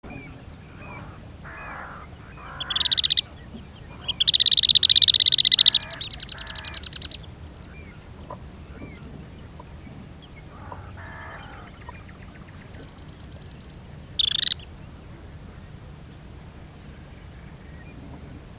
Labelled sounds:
Temminck's Stint (Calidris temminckii)
- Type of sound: call, song
- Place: Mariinsko-Posadskiy rayon, Chuvashia, Russian Federation
- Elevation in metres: 50
- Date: 2017-05-24 18:00